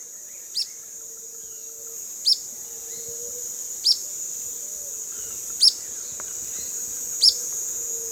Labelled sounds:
Yellow-olive Flatbill (Tolmomyias sulphurescens)
- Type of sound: call
- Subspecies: peruvianus
- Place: Quebrada Upaquihua, San Martin dept., Peru
- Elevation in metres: 260
- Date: 2022-11-08 08:00